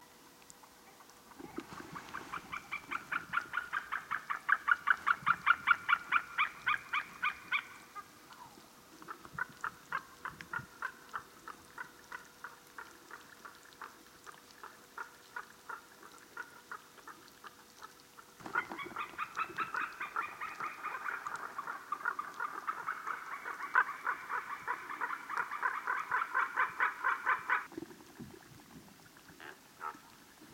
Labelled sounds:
White-tailed Eagle (Haliaeetus albicilla)
- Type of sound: alarm call, song
- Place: Karlsøy, Troms, Norway
- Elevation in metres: 750
- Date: 2018-04-14 07:00
- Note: Eagle alarming against Northern raven. Zoom F4 Telinga Pro-x stereo